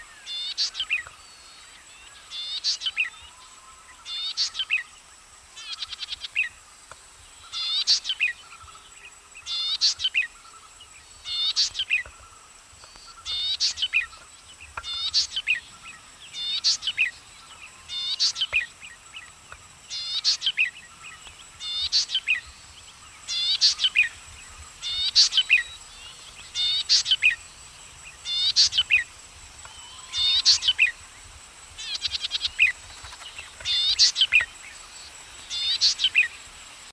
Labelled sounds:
Golden-headed Cisticola (Cisticola exilis)
- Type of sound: song